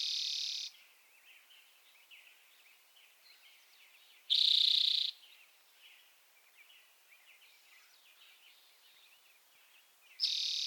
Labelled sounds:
Spotted Towhee (Pipilo maculatus)
- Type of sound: song